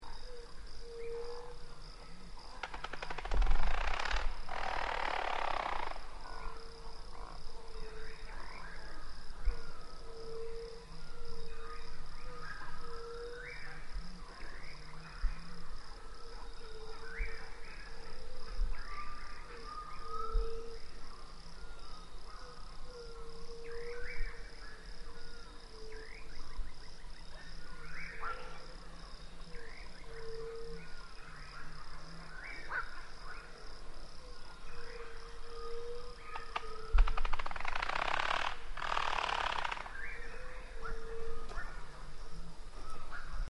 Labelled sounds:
Blue-throated Piping Guan (Pipile cumanensis)
- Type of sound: mechanical wing flutter
- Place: Pantanal Wildlife Center, MT, Brazil
- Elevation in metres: 110
- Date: 2011-09-04 05:20
- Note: Displays from treetop. Habitat is tropical deciduous woodland